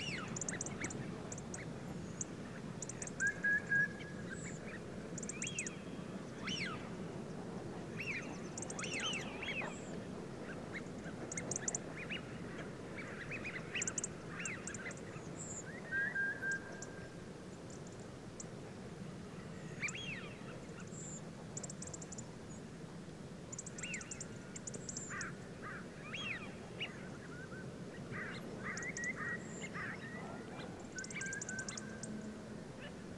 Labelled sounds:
Redwing (Turdus iliacus)
- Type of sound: nocturnal flight call